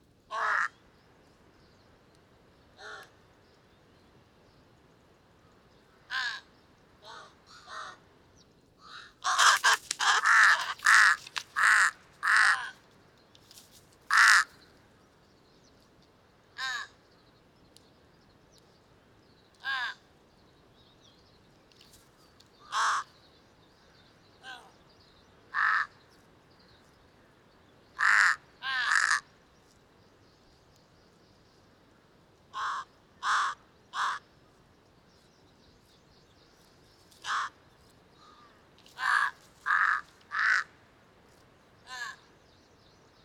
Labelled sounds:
Large-billed Crow (Corvus macrorhynchos)